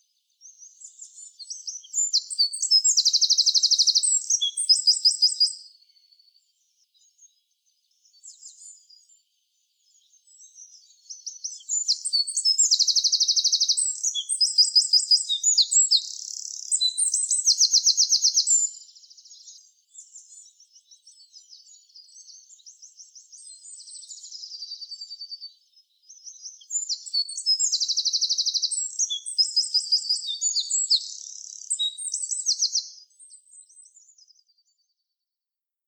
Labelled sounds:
Eurasian Wren (Troglodytes troglodytes)
- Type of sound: song